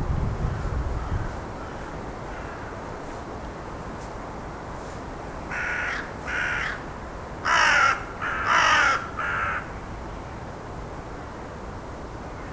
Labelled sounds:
Hooded Crow (Corvus cornix)